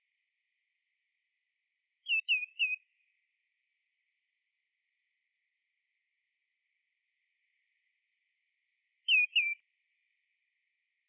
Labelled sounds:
Common Greenshank (Tringa nebularia)
- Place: Avrillé, Maine-et-Loire, Pays de la Loire, France
- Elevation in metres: 30
- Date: 2020-09-12 03:30